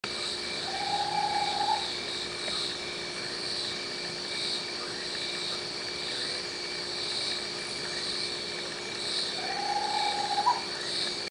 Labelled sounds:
Tropical Screech Owl (Megascops choliba)
- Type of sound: song
- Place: Inhotim, Brumadinho, Minas Gerais State, Brazil
- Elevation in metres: 900
- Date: 2008-11-09 18:20